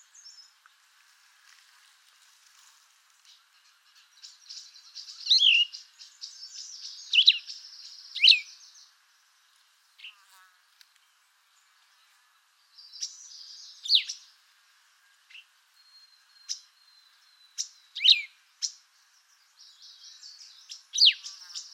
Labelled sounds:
Plumbeous Vireo (Vireo plumbeus)
- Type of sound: song